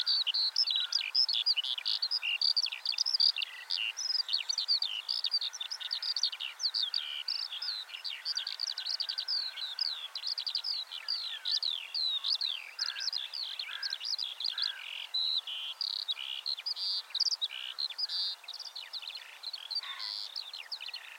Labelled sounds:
Eurasian Skylark (Alauda arvensis)
- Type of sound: song